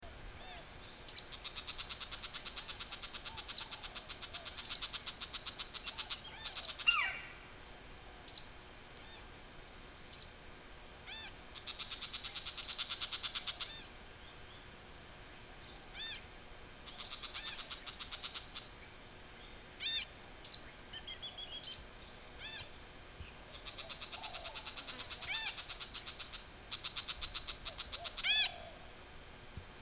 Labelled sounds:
Brown Shrike (Lanius cristatus)
- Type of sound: call
- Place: Andong Bor Community Forest, Oddar Meanchey Province, Cambodia
- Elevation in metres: 60
- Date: 2010-11-08 10:00